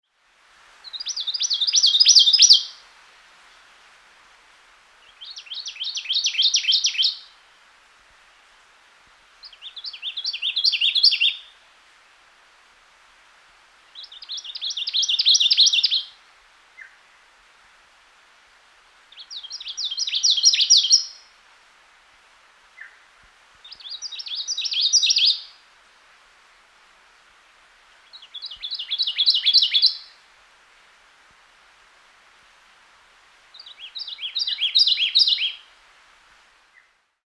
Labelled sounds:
Laura's Woodland Warbler (Phylloscopus laurae)
- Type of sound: song
- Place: Mutinondo Wilderness area, Northern Province, Zambia
- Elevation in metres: 1500
- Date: 2021-05-08